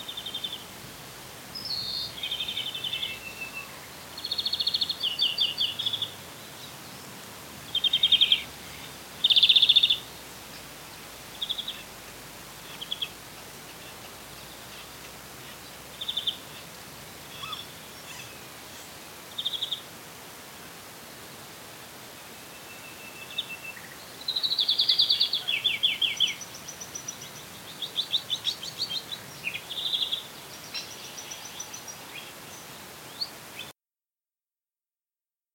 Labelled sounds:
European Greenfinch (Chloris chloris)
- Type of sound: song